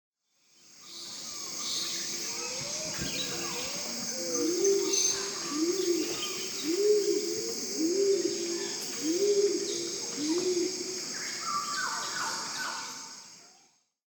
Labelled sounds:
Pink-spotted Fruit Dove (Ptilinopus perlatus)
- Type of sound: song
- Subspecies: perlatus
- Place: near Malagufuk, Klasow Valley, Sorong, Papua Barat, Indonesia
- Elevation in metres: 100
- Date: 2019-08-19 08:00